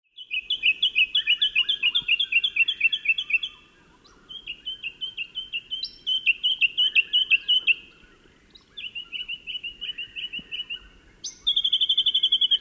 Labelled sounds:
Jacky Winter (Microeca fascinans)
- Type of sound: song
- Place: Gluepot, Pastoral Unincorporated Area, South Australia, Australia
- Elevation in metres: 80
- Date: 2022-09-09 07:00
- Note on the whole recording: bird singing in low mallee scrub beside road at dawn